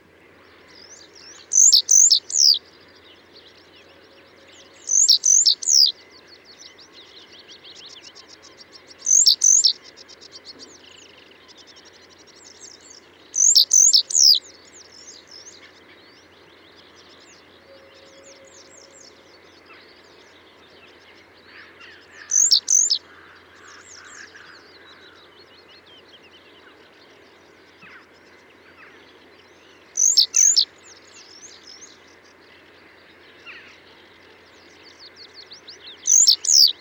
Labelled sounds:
Western Yellow Wagtail (Motacilla flava)
- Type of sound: song
- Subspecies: flava
- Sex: male
- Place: Liepāja, Ezerkrasts, Latvia
- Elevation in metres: 0
- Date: 2006-06-24 07:38
- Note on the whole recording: Second bird of three